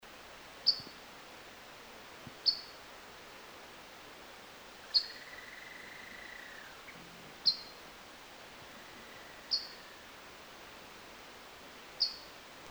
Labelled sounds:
Blue Bunting (Cyanocompsa parellina)
- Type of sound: call
- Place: Rio Bravo Research Area, Orange Walk Dist., Belize
- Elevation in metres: 100
- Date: 1994-02-17
- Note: Natural call